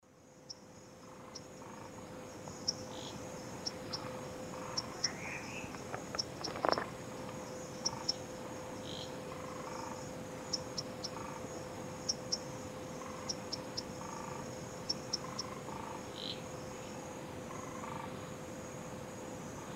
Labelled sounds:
Dendropsophus rossalleni
- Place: Amazonas, Tabatinga, Brazil
- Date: 1989-12-04 21:40
- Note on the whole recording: ID by Hoogmoed: Hyla rossalleni